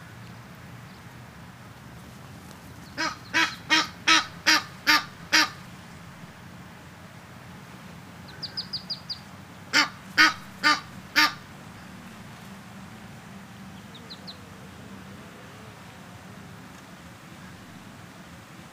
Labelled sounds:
Egyptian Goose (Alopochen aegyptiaca)
- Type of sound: call